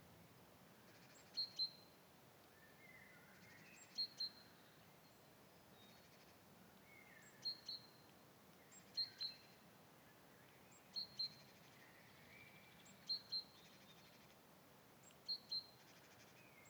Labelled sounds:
Great Tit (Parus major)
- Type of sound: call